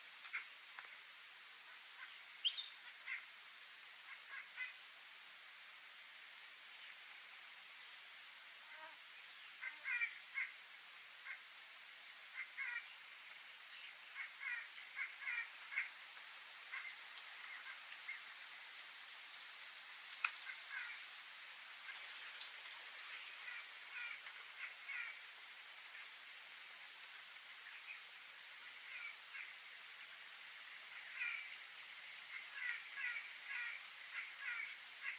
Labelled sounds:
Yellow-bellied Greenbul (Chlorocichla flaviventris)
- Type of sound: call
- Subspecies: occidentalis
- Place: San Sebastian, Vilanculos, Inhambane, Mozambique
- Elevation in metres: 10
- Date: 2021-05-11 09:25